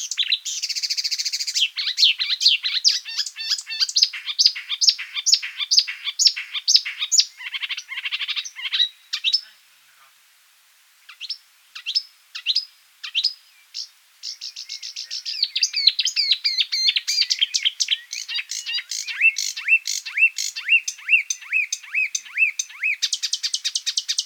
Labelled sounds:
Marsh Warbler (Acrocephalus palustris)
- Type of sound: song